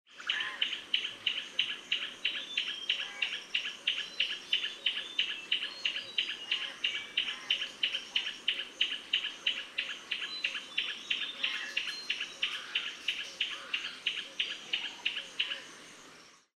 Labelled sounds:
Yellow-breasted Apalis (Apalis flavida)
- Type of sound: song
- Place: Abuko Nature Reserve, Gambia
- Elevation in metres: 10
- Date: 2018-06-19 11:30